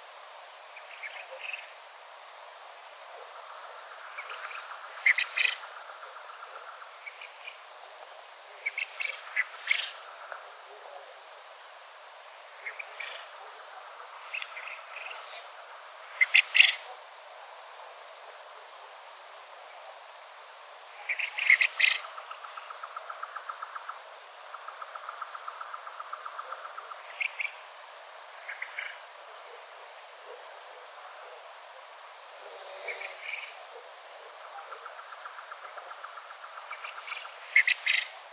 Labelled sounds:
Japanese Quail (Coturnix japonica)